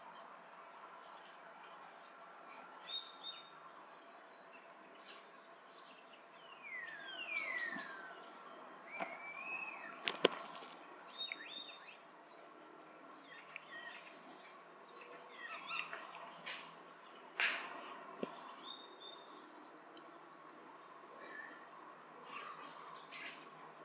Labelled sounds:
Common Starling (Sturnus vulgaris)
- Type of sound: song